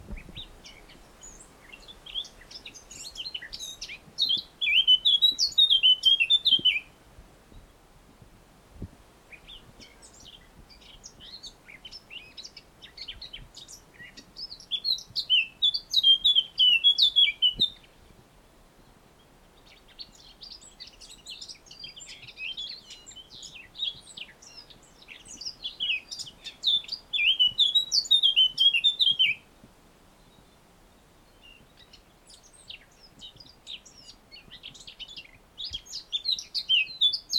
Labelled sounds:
Eurasian Blackcap (Sylvia atricapilla)
- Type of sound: song
- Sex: male
- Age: adult
- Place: Arrondissement d'Abbeville (near Noyelles-sur-Mer), Somme, Hauts-de-France, France
- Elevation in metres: 10
- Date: 2022-05-27 17:10